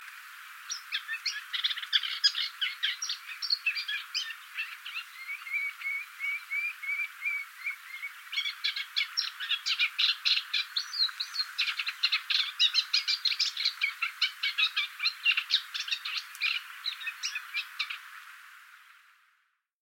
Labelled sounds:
Moustached Warbler (Acrocephalus melanopogon)
- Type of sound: song
- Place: Niederriedstausee, Bern, Switzerland
- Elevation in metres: 460
- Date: 2017-03-03 16:45
- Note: Same bird as XC356390. This ind. wintered here in a narrow reedbed along a lake and seemed to hold a small territory. It was mostly very difficult to see, and always foraged very low down, singing a couple strophes each day, not responding to playback. Extremely rare and sporadic breeder in Switzerland and rare vagrant